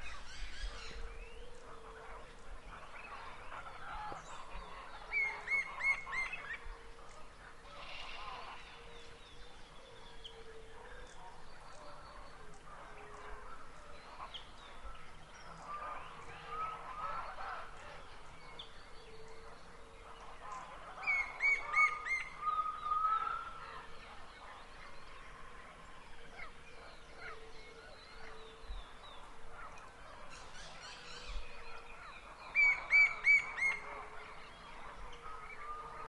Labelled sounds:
Cream-colored Woodpecker (Celeus flavus)
- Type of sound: song